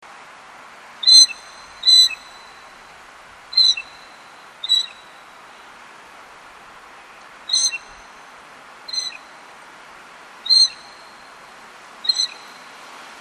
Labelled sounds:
Loggerhead Shrike (Lanius ludovicianus)
- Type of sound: call
- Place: Bear Island WMA, SC, United States
- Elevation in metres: 5
- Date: 2006-10-28 14:30
- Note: series of call notes